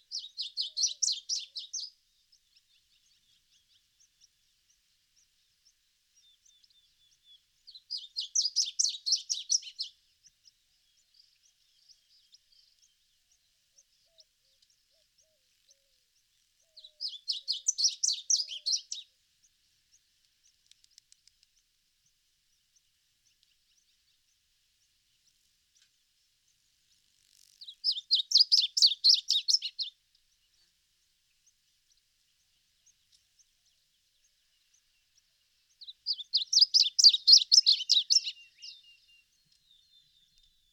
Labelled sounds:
Varied Bunting (Passerina versicolor)
- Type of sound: song